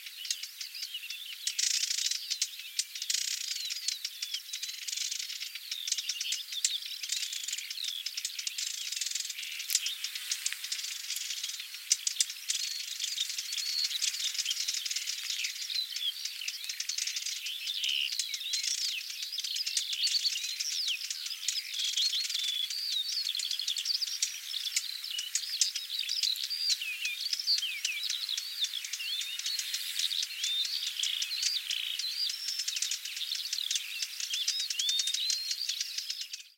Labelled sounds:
Lesser Whitethroat (Curruca curruca)